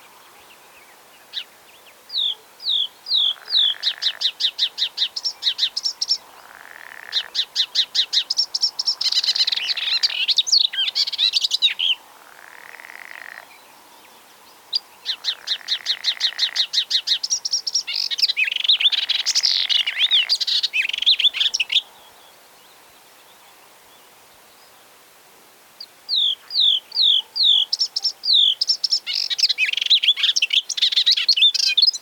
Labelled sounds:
Melodious Warbler (Hippolais polyglotta)
- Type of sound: song